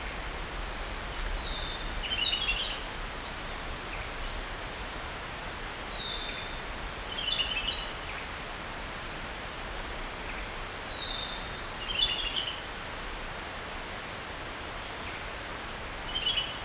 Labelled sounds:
Dapple-throat (Arcanator orostruthus)
- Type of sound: song